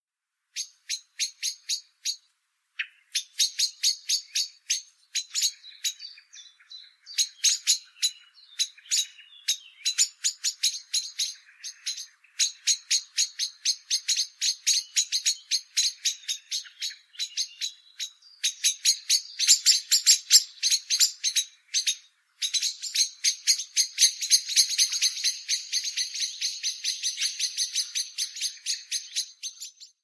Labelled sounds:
Common Blackbird (Turdus merula)
- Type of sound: call
- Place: Recklinghausen, Ruhrgebiet, Nordrhein-Westfalen, Germany
- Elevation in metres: 50
- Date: 2015-05-01 14:47